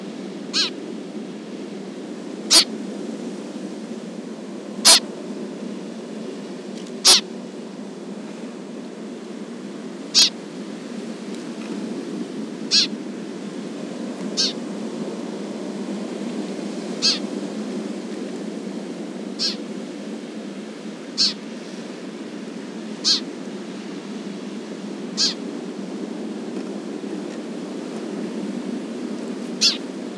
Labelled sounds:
Iago Sparrow (Passer iagoensis)
- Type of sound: call
- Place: Farol de Barril, Tarrafal de São Nicolau, Cape Verde
- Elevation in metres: 0
- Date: 2022-04-13 09:30